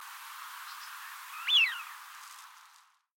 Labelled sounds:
Eurasian Wigeon (Mareca penelope)
- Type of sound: flight call
- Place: Müntschemier, Erlach District, Canton of Bern, Switzerland
- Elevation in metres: 440
- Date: 2016-12-30 10:30
- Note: call given after take-off